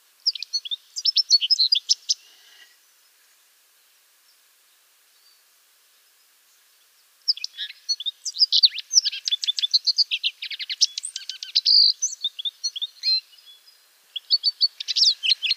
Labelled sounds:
Lawrence's Goldfinch (Spinus lawrencei)